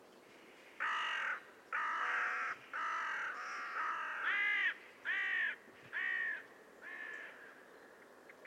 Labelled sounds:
Carrion Crow (Corvus corone)
- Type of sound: call
- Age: adult
- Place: Brunehaut, Hainaut, Wallonie, Belgium
- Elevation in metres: 20
- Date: 2020-11-04 15:00
- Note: Three different birds